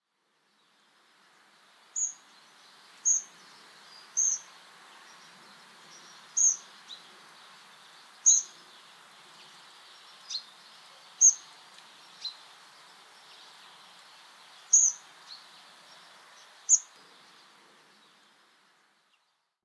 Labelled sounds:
Tree Pipit (Anthus trivialis)
- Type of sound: flight call
- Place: Ida Gerhard, Netherlands
- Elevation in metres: 10
- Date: 2021-10-02 07:43